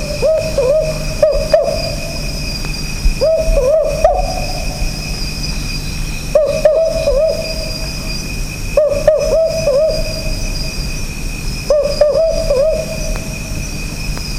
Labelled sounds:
Timor Boobook (Ninox fusca)
- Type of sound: song